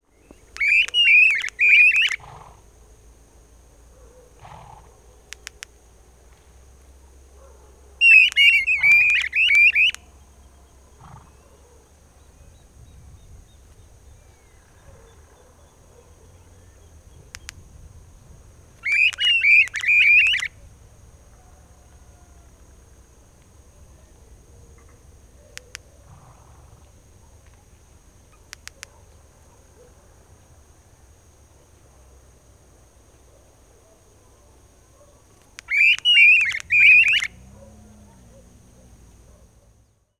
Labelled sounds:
Streamer-tailed Tyrant (Gubernetes yetapa)
- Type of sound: song
- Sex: female, male
- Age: adult
- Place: Vale das Garças, Campinas, São Paulo, Brazil
- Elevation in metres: 550
- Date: 2020-04-17 16:10